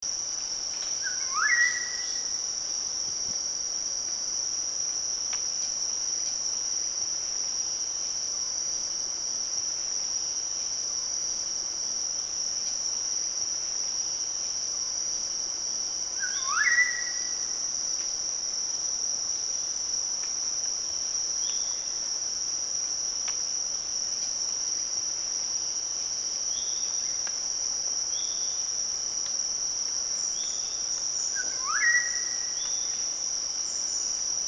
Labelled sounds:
Dark-throated Oriole (Oriolus xanthonotus)
- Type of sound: song
- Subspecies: xanthonotus
- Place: Pahang; Deerland, Malaysia
- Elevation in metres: 35
- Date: 2009-11-15 10:05
- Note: Same area and time as XC96352 but not necessarily the same bird. Different song type. This cut comprises two cuts made around the same time that are pasted together. Bird not seen calling but present in the area. Tall lowland forest, calling from subcanopy